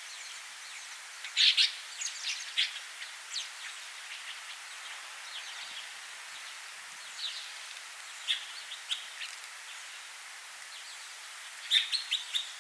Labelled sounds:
Grey-crowned Rosy Finch (Leucosticte tephrocotis)
- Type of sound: call